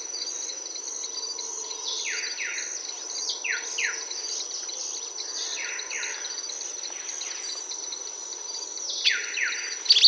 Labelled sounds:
Silver-beaked Tanager (Ramphocelus carbo)
- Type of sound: song